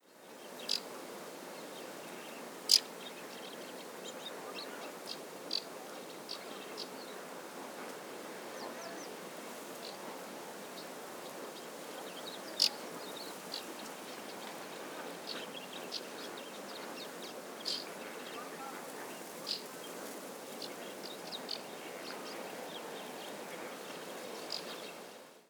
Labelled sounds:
Rock Martin (Ptyonoprogne fuligula)
- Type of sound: flight call
- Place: 10000 Flamingo Lodge, Ethiopia
- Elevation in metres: 1600
- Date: 2018-10-26 16:00
- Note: On a breeding site. High-pass filtered (500Hz, 6dB)